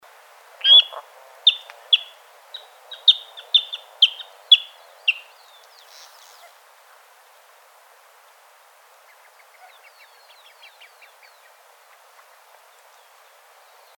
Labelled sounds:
Austral Rail (Rallus antarcticus)
- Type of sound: song
- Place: Torres del Paine NP, Region XII, Chile
- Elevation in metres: 150
- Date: 2008-11-11 14:14